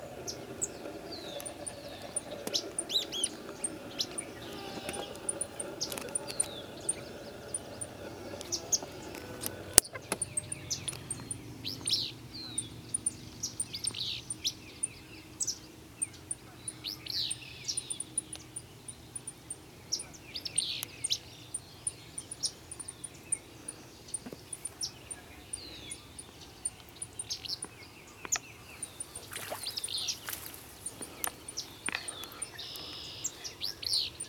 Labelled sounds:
Willow Flycatcher (Empidonax traillii)
- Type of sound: call, song, interaction calls
- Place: Bedford, Middlesex County, Massachusetts, United States
- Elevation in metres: 30
- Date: 2015-06-14 07:06